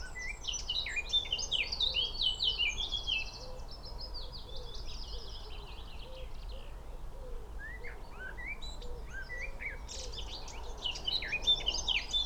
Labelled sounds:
Eurasian Blackcap (Sylvia atricapilla)
- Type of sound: song